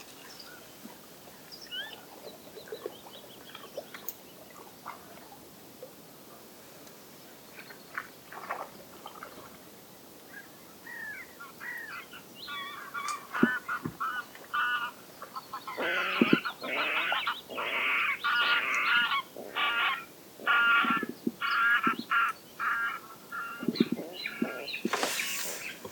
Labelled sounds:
Water Rail (Rallus aquaticus)
- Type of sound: call
- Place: Fjerritslev, Jammerbugt Municipality, North Denmark Region, Denmark
- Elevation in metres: 0
- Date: 2020-04-17 14:04